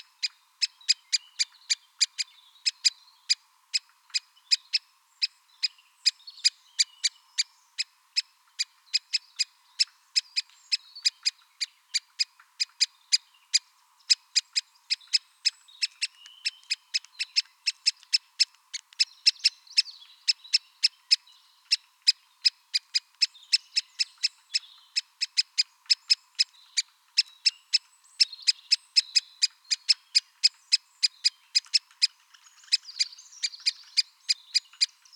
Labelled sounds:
Lesser Spotted Woodpecker (Dryobates minor)
- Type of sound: call